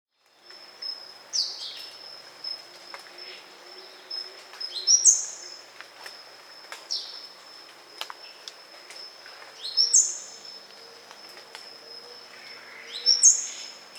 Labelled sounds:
Mistletoebird (Dicaeum hirundinaceum)
- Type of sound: call, song
- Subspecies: hirundinaceum
- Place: Mona Mona, Mareeba Shire, Queensland, Australia
- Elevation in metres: 460
- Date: 2023-02-09 06:30